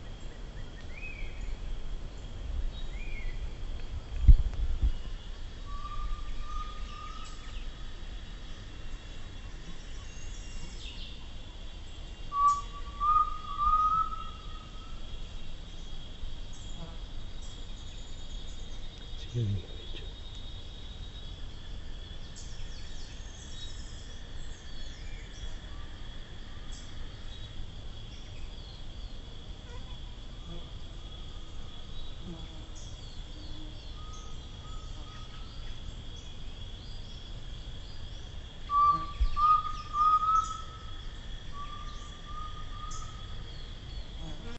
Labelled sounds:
Undulated Tinamou (Crypturellus undulatus)
- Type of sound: song